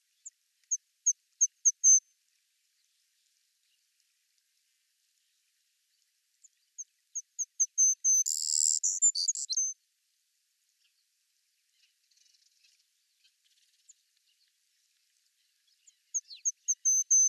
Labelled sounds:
Savannah Sparrow (Passerculus sandwichensis)
- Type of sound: song